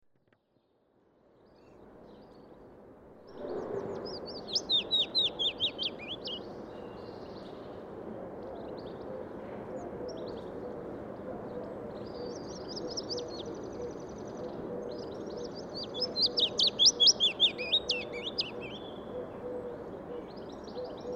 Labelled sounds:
Willow Warbler (Phylloscopus trochilus)
- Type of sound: song
- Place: Thames View Hill, Chafford Hundred, United Kingdom
- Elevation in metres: 30
- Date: 2020-04-12 09:00